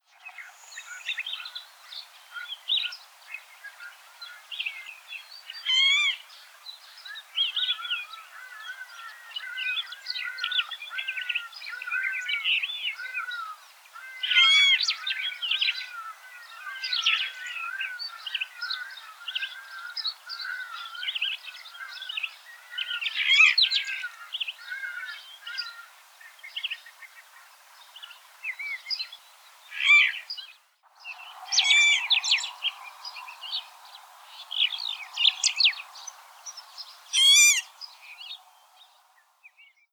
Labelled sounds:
Golden-tailed Woodpecker (Campethera abingoni)
- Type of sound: call
- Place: City of Matlosana, Southern DC, North West, South Africa
- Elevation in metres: 1400
- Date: 2019-11-18 06:30